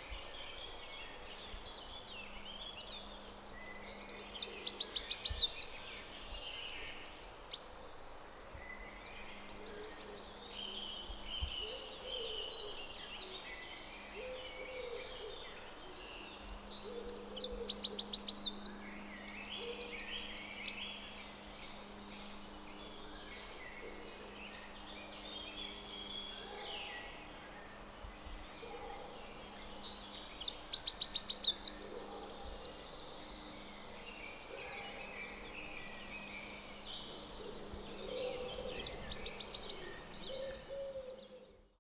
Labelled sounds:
Eurasian Wren (Troglodytes troglodytes)
- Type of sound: song